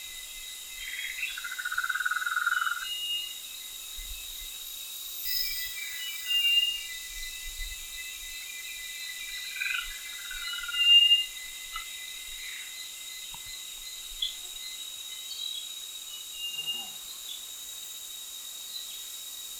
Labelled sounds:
Rufous-winged Philentoma (Philentoma pyrhoptera)
- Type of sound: call, subsong
- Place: Trail to Krung Ching Waterfall, Khao Luang National Park, Thailand
- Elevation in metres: 300
- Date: 2020-03-25 11:30